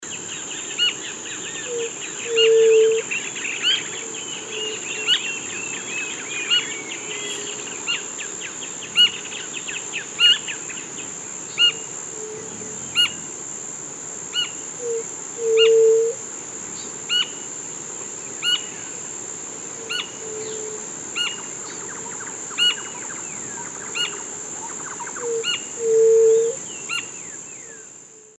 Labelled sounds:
White-tipped Dove (Leptotila verreauxi)
- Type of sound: song
- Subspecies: decipiens
- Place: Passo do Lontra, Pantanal de Miranda, MS, Brazil
- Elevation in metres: 90
- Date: 2000-01-15 08:33
- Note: Fazenda Santa Clara. Cerrado. The sharp, single note calls are an unusual vocalization of Cyclarhis gujanensis